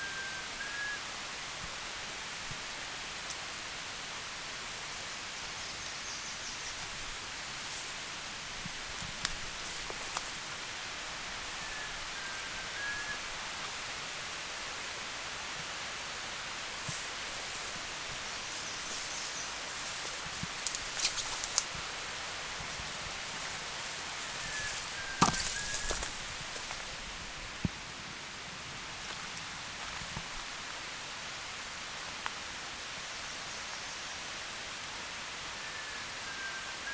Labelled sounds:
Chestnut-crowned Antpitta (Grallaria ruficapilla)
- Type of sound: song